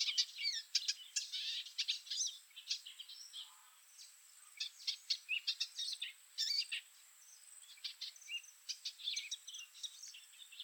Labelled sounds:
Western Olivaceous Warbler (Iduna opaca)
- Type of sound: song